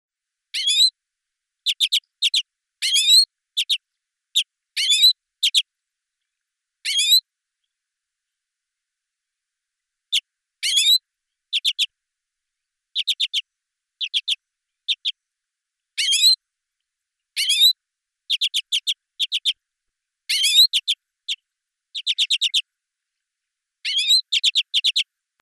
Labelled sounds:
Common Redpoll (Acanthis flammea)
- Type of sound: call
- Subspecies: cabaret
- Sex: male
- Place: Vysoké Tatry, Poprad, Prešovský kraj, Slovakia
- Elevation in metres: 1800
- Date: 2017-05-08 14:00
- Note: in breeding subcolony